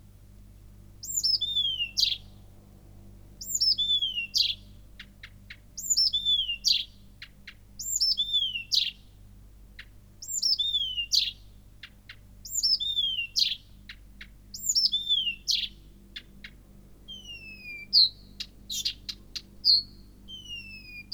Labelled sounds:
Blyth's Reed Warbler (Acrocephalus dumetorum)
- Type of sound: imitation, song
- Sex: male
- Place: Vändra, Põhja-Pärnumaa Rural Municipality, Pärnu maakond, Estonia
- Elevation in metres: 40
- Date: 2023-05-26 01:30
- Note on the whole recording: 2nd night of Scorch, being much closer to him this time 24 may Scorch the BRW ) My recordings are always around 1 hour or so long, to get MAXIMUM epic moments from their songs, as sometimes they make certain unique parts maybe 2x a time so it is always cool to get lots of different mimicries and epic tempos recorded! Sometimes I can't get more than 30 minutes because time ran out or weather was bad and had to get as much as I could. But usual goal is atleast 1h, as I don't wanna miss any cool parts!!! Cleaned audio from self made noise and sometimes shortened pauses. Used Tascam DR-05x to record this with barabol what has Videomic Me mic attached to my Tascam